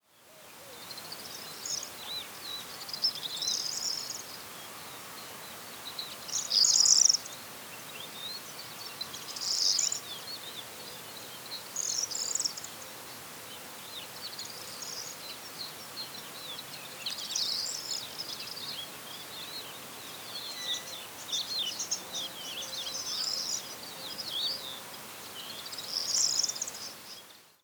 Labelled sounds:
Corn Bunting (Emberiza calandra)
- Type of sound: song
- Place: Luz de Tavira, Tavira, Faro, Portugal
- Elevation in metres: 0
- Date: 2022-02-11 11:40